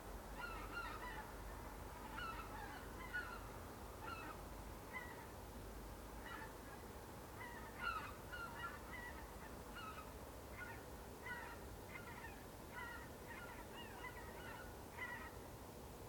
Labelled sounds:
Greater White-fronted Goose (Anser albifrons)
- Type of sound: nocturnal flight call
- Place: Arrondissement Kortrijk (near Zwevegem), West-Vlaanderen, Vlaams Gewest, Belgium
- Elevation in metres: 30
- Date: 2023-01-22 00:28